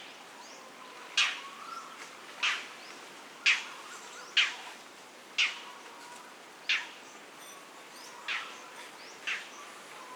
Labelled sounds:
Indochinese Roller (Coracias affinis)
- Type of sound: call
- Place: Bang Kachao, Samut Prakan, Thailand
- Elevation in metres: 0
- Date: 2020-03-13 10:46